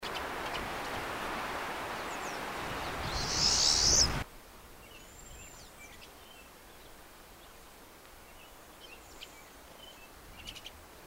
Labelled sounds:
Pine Siskin (Spinus pinus)
- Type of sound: call
- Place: Clingman's Dome, Great Smoky Mountains National Park, North Carolina, United States
- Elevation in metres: 2000
- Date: 2013-06-12 08:00
- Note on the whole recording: Several birds moving about the parking area. I edited a bit of wind out at the beginning